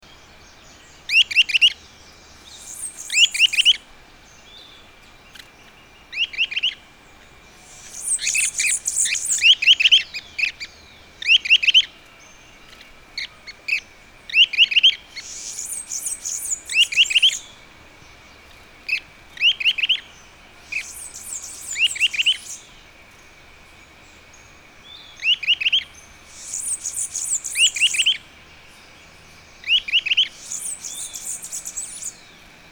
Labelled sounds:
Sooty-headed Tyrannulet (Phyllomyias griseiceps)
- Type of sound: song
- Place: Laguna de Pedro Palo, Cundinamarca, Colombia
- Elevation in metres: 2000
- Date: 2011-06-05 06:20